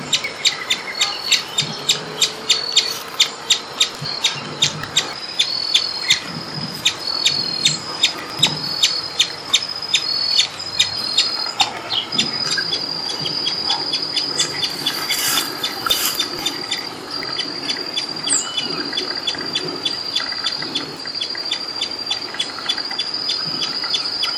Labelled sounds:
Sombre Hummingbird (Eupetomena cirrochloris)
- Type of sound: song
- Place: Setor Samambaia, mata seca, perto da UFG-Agronomia, Goiânia-Goiás, Brazil
- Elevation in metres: 750
- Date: 2019-06-09 17:17